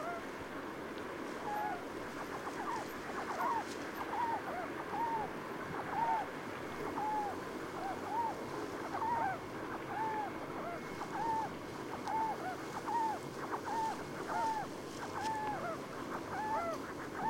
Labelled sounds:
Little Owl (Athene noctua)